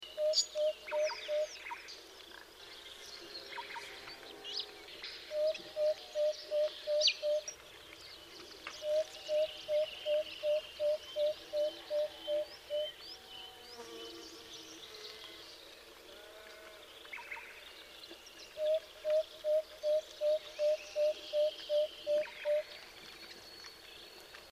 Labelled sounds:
Acacia Pied Barbet (Tricholaema leucomelas)
- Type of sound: song
- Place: Witsand, South Africa
- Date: 2006-12-23